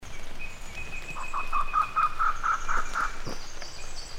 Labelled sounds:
Grey Peacock-Pheasant (Polyplectron bicalcaratum)
- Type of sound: song
- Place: Eaglenest Wildlife Sanctuary, Arunachal Pradesh, India
- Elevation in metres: 1300
- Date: 2011-04-19 07:00